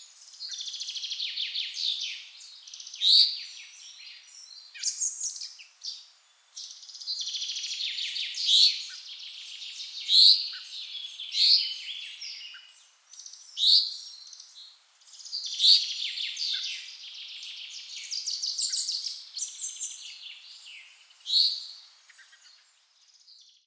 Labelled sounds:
European Greenfinch (Chloris chloris)
- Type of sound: call